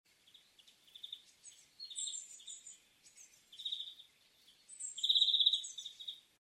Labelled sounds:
European Greenfinch (Chloris chloris)
- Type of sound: call
- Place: Sweden Uppsala, Arike Fyris, Sweden
- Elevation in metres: 50
- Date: 2011-06-06 04:30